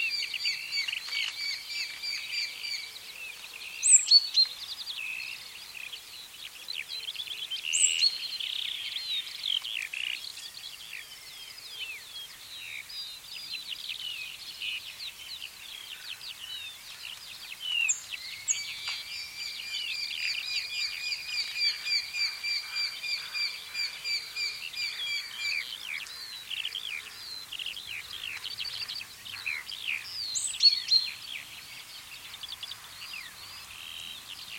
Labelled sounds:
Eurasian Hobby (Falco subbuteo)
- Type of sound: song